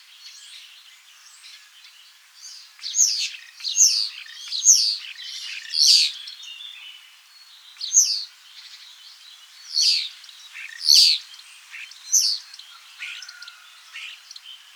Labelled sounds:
Common Starling (Sturnus vulgaris)
- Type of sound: song
- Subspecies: vulgaris
- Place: Kuligow, Mazowieckie region, Poland
- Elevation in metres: 90
- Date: 2012-05-27 10:19
- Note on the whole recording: song of a male in the vicinity of the nestbox occupied, including many imitations, notably of Eurasian Golden Oriole, Blackbird, Common Rosefinch, Jay